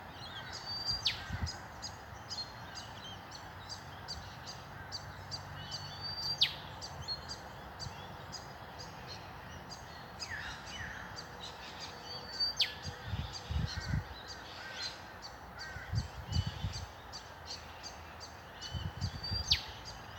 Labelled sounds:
Rufous Whistler (Pachycephala rufiventris)
- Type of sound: song
- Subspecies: rufiventris
- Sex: male
- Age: adult
- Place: Aspley, Brisbane City, Queensland, Australia
- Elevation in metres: 30
- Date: 2020-05-21 10:07
- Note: ee-chong song